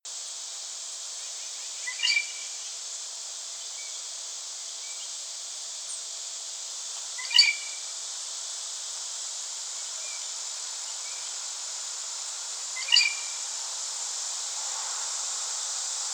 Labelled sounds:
Blue Jay (Cyanocitta cristata)
- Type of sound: song
- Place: Hendrix Habitat - Fairview, Williamson County, Tennessee, United States
- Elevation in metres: 260
- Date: 2019-08-14 11:30
- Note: Recorded on iPhone XS Max Processed on Audacity 2.3.2 on Mac Mini